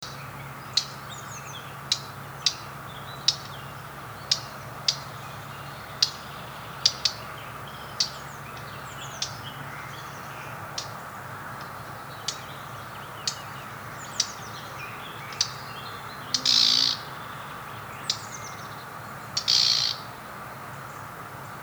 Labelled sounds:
Blyth's Reed Warbler (Acrocephalus dumetorum)
- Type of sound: alarm call, call
- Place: Helsinki, Helsinki, Uusimaa, Finland
- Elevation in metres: 20
- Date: 2016-07-09 06:00
- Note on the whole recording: An adult male alarmed most likely because of me. He had his female and several just fledged young nearby